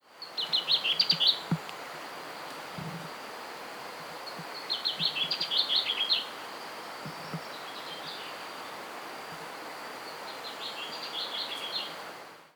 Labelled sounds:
Two-banded Warbler (Myiothlypis bivittata)
- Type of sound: song
- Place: Florida, Santa Cruz, Bolivia
- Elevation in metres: 1000
- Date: 2015-08-27 12:00